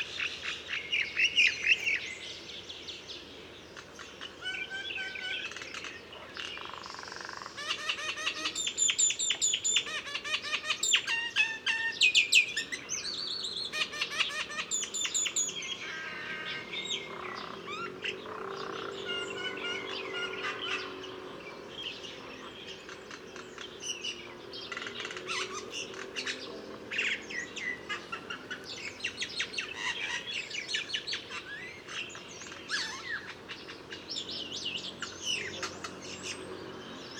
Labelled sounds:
Common Myna (Acridotheres tristis)
- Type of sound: song